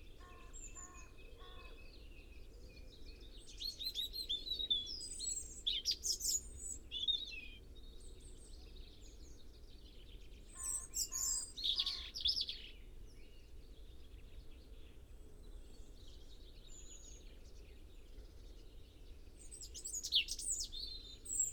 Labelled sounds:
European Robin (Erithacus rubecula)
- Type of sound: song